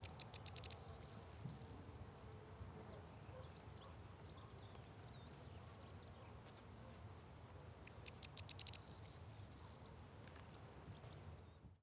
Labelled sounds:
Corn Bunting (Emberiza calandra)
- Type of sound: song
- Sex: male
- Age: adult
- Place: Arles, Bouches-du-Rhone, Provence-Alpes-Côte d'Azur, France
- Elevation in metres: 0
- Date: 2021-05-29 14:00